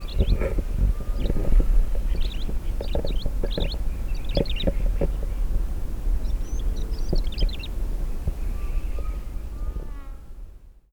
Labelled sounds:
Tawny-headed Swallow (Alopochelidon fucata)
- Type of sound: song
- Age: adult
- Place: Fazenda Água Limpa, Brasilia, Distrito Federal, Brazil
- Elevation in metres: 1100
- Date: 2020-09-09 08:00